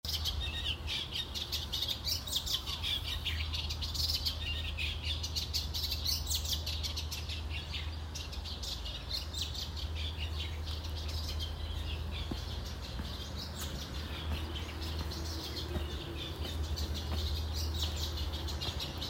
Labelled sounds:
Eastern Olivaceous Warbler (Iduna pallida)
- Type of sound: song
- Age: adult
- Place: Fıstıkağacı, Üsküdar, İstanbul, Turkey
- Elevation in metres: 60
- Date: 2021-05-26 06:00
- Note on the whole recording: Early morning, an adult between the branches of a plum tree, singing strongly!